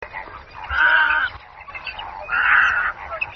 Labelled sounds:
Little Egret (Egretta garzetta)
- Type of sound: call
- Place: Maharashtra, India
- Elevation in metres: 546
- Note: Bird call only when disturbed on feeding ground